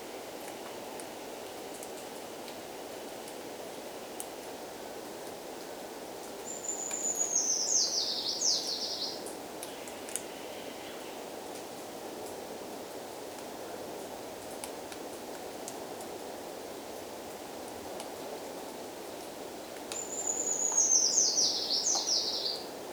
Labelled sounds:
Eurasian Treecreeper (Certhia familiaris)
- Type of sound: song